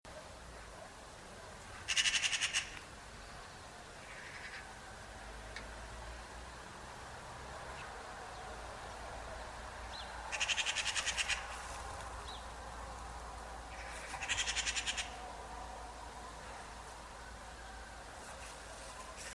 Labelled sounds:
Eurasian Magpie (Pica pica)
- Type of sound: call
- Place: Briteiros (Santo Estêvão), Guimarães, Braga, Portugal
- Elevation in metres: 130
- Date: 2019-09-14 16:12